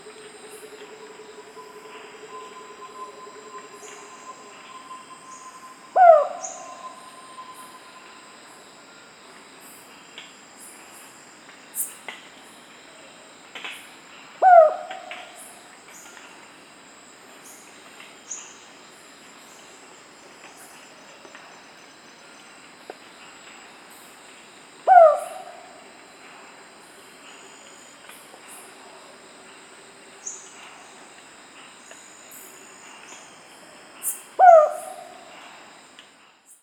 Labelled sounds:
Collared Scops Owl (Otus lettia)
- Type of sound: song